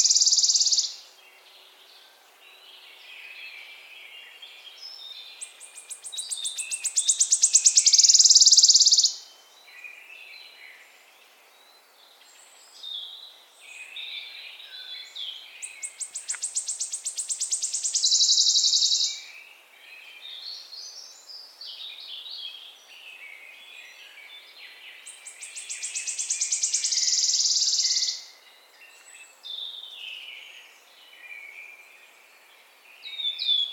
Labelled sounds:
Wood Warbler (Phylloscopus sibilatrix)
- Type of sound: song